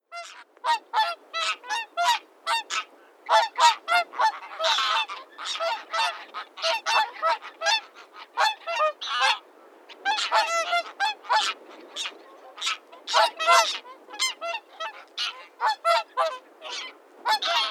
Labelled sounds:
Whooper Swan (Cygnus cygnus)
- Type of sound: call
- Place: Seltjarnarnes, Capital Region, Iceland
- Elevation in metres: 0
- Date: 2020-01-15 11:50
- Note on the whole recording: Group of birds on frozen lake shore. High pass filter 300 Hz 48 dB, ZOOM H1n